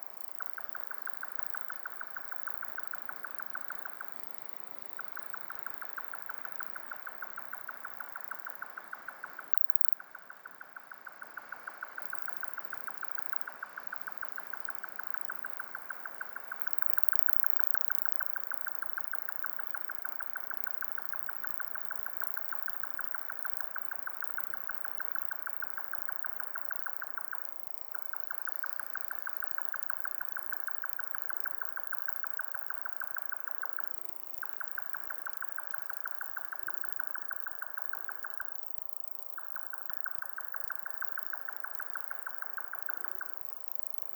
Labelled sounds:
Grey Nightjar (Caprimulgus jotaka)
- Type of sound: song
- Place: San Ju, Doi Lang, Fang, Chiangmai, Thailand
- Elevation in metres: 1700
- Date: 2024-03-03 05:30